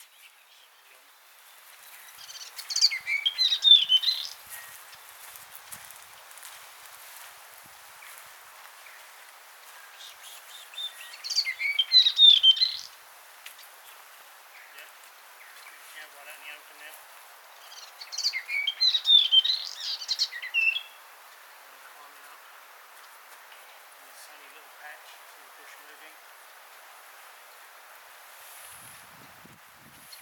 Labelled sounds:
Pipipi (Mohoua novaeseelandiae)
- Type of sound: call
- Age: adult
- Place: National Park (near Arthur's Pass Village), Selwyn District, Canterbury, New Zealand
- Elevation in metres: 750
- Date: 2022-12-08 16:00
- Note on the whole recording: Calls from single individual of New Zealand Brown Creeper known as Pipipi in New Zealand in trees in late afternoon near Arthur's Pass village